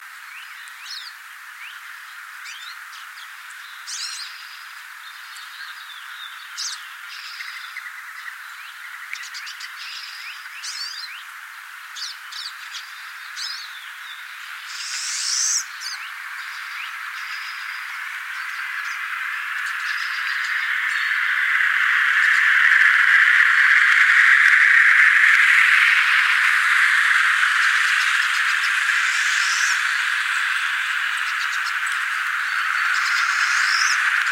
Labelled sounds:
Pine Siskin (Spinus pinus)
- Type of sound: song
- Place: Peterborough, Peterborough County, Ontario, Canada
- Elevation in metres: 220
- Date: 2016-03-09 08:30
- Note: Single bird singing from tree on residential street. Car noise is unfortunate. Bird was eventually joined by 8 others but not sure if that was after recording ended